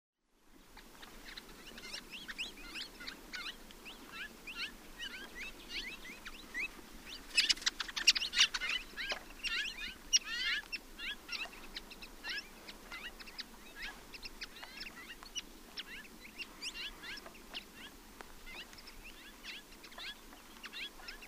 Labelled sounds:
Mongolian Finch (Bucanetes mongolicus)
- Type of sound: call
- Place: Sogety Valley, Kazakhstan
- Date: 2023-05-19 16:00